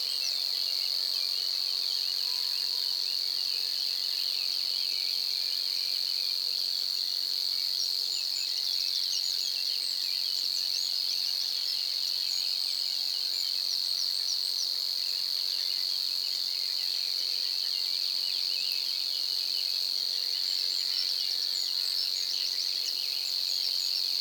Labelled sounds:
Savi's Warbler (Locustella luscinioides)
- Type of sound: call, nocturnal flight call, song
- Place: Gif-sur-Yvette, Essonne, Île-de-France, France
- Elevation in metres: 70
- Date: 2020-05-28 04:00